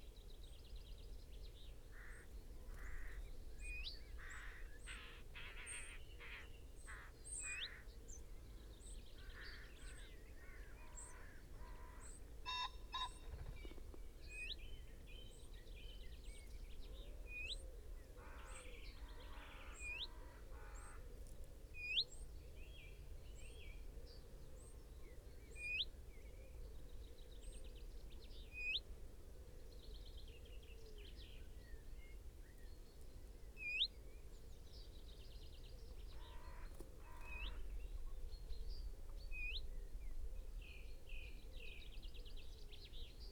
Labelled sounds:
Willow Warbler (Phylloscopus trochilus)